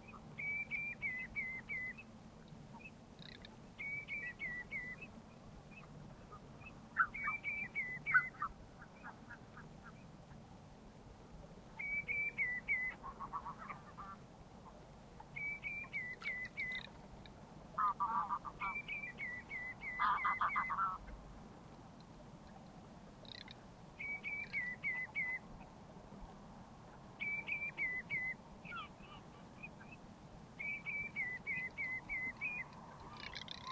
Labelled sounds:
Common Redshank (Tringa totanus)
- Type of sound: call